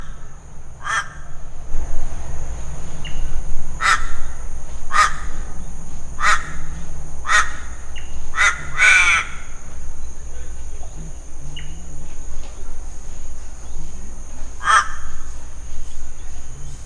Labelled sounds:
Torresian Crow (Corvus orru)
- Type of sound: call
- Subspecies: orru
- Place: Kwato waterfront land, Alotau, Papua New Guinea
- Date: 2014-10-17 07:00